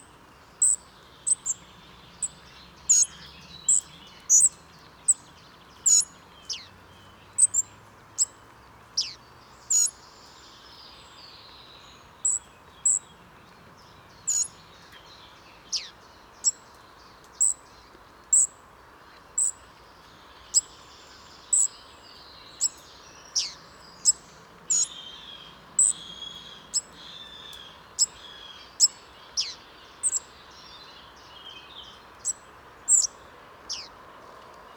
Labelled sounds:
Spotted Flycatcher (Muscicapa striata)
- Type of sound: song